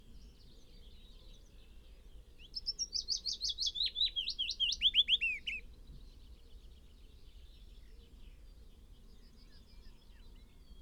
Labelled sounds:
Willow Warbler (Phylloscopus trochilus)
- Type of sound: song
- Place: Ryedale District (near West Lutton), North Yorkshire, England, United Kingdom
- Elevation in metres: 100
- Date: 2015-05-15 06:01